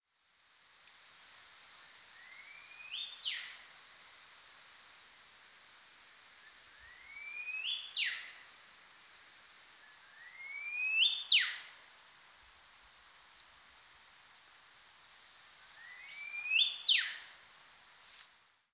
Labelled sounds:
Eastern Whipbird (Psophodes olivaceus)
- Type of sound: song
- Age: juvenile
- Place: Finch Hatton, Mackay Regional, Queensland, Australia
- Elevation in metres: 130
- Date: 2017-08-08 11:30
- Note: High pass filter used. Breaks between whips originally were over a minute. Different 'whip' than I would expect. Is this a Whipbird? A young bird may be?